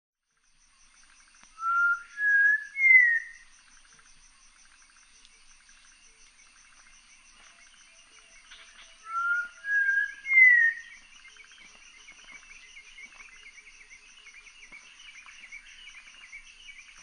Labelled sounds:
White-tailed Alethe (Alethe diademata)
- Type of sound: song
- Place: Atewa Range, Sagyimase, Ghana
- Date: 2022-03-11 11:30